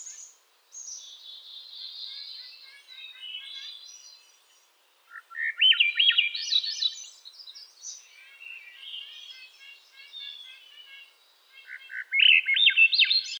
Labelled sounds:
Swainson's Thrush (Catharus ustulatus)
- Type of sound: song